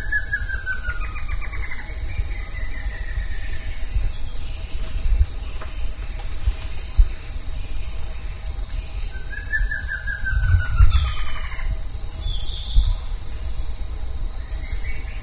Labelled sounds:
Plain Antvireo (Dysithamnus mentalis)
- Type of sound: song